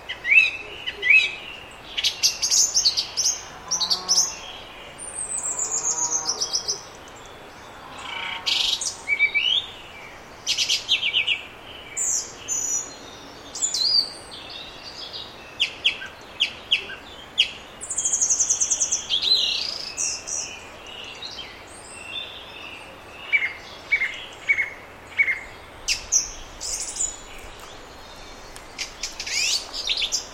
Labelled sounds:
Song Thrush (Turdus philomelos)
- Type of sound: song